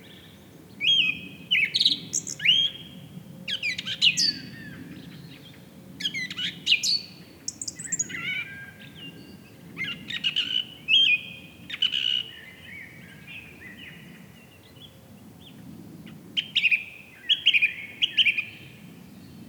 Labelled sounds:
Song Thrush (Turdus philomelos)
- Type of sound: song